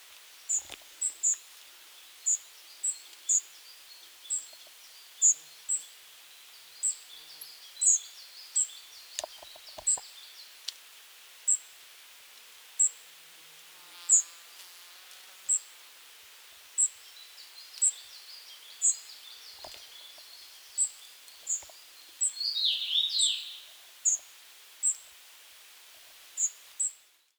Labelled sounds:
Black-throated Accentor (Prunella atrogularis)
- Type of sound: begging call